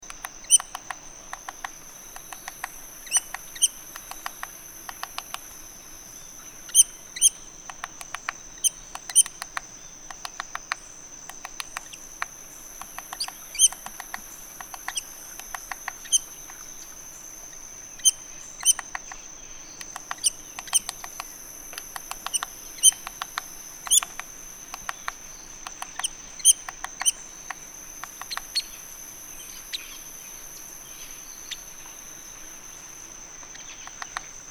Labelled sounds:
Choco Woodpecker (Veniliornis chocoensis)
- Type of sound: call
- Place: La Union Road, 6.5 km NW of Alto Tambo, Esmeraldas, Ecuador
- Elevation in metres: 650
- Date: 2012-02-21 08:00